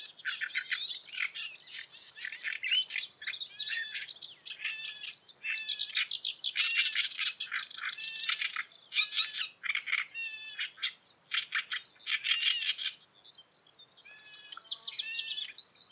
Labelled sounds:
Oriental Reed Warbler (Acrocephalus orientalis)
- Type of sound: song